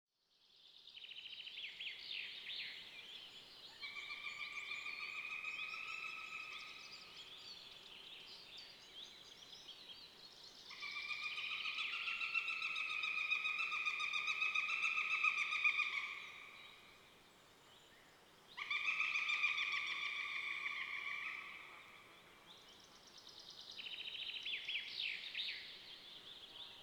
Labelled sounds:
Northern Goshawk (Accipiter gentilis)
- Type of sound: call
- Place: Sätra, Undenäs, Västergötland, Sweden
- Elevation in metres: 110
- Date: 2016-06-25 00:00